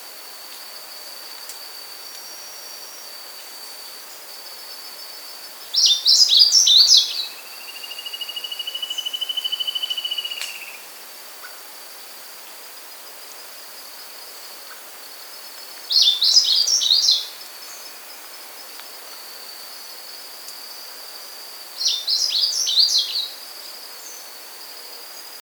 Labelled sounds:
Blackish-blue Seedeater (Amaurospiza moesta)
- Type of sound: song